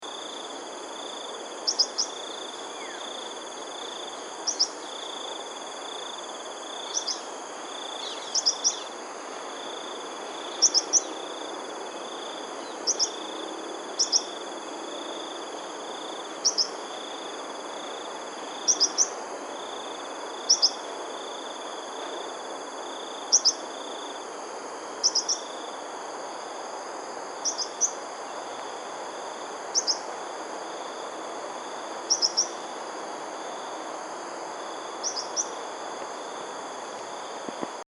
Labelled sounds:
Brown-throated Sunbird (Anthreptes malacensis)
- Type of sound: song
- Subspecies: malacensis
- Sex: male
- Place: Bidadari Park, Singapore
- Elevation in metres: 30
- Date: 2016-10-11 07:04